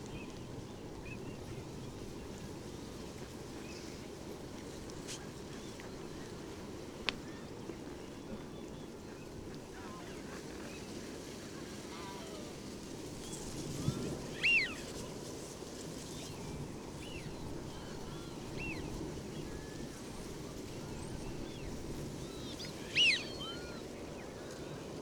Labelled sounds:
Eurasian Wigeon (Mareca penelope)
- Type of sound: displaying